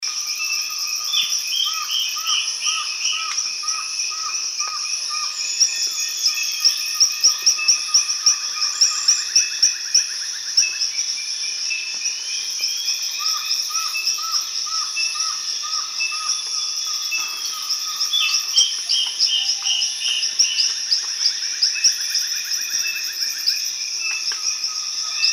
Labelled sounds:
Yellow-browed Antbird (Hypocnemis hypoxantha)
- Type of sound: song
- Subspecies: hypoxantha
- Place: Reserva Extrativista Alto Juruá. Foz do Tejo, Brazil
- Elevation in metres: 225
- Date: 1999-09-26